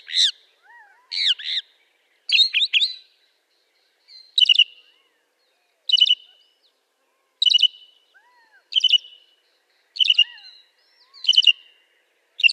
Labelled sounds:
Northern Mockingbird (Mimus polyglottos)
- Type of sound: song